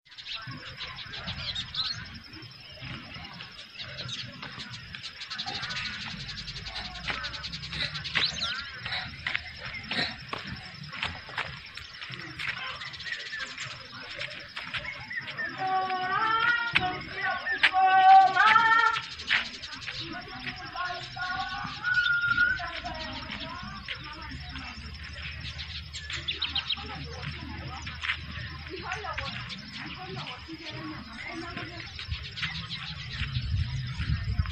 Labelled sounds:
Village Indigobird (Vidua chalybeata)
- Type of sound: song
- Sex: male
- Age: adult
- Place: Mandegee farm, oloitoktok, Kenya
- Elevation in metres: 1500
- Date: 2020-11-10 9:43
- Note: a bird perched on power lines